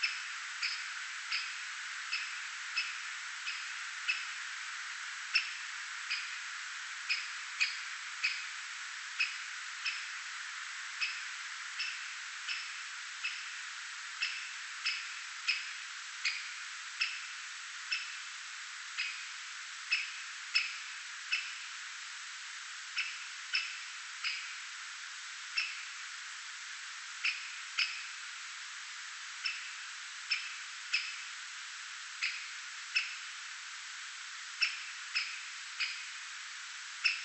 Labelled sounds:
Great Spotted Woodpecker (Dendrocopos major)
- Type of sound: call